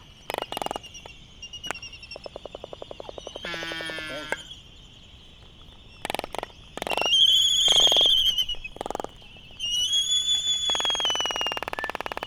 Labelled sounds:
Laysan Albatross (Phoebastria immutabilis)